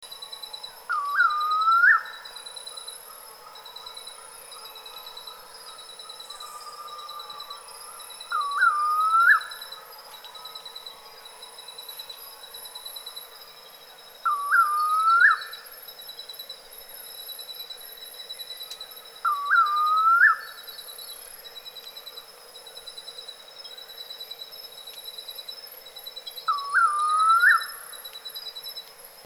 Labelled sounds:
Silky-tailed Nightjar (Antrostomus sericocaudatus)
- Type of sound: song
- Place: Purus River, Boca do Acre, State of Amazonas, Brazil
- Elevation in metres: 150
- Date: 2017-07-22 04:00
- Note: FCF02214 - Fonoteca Casa da Floresta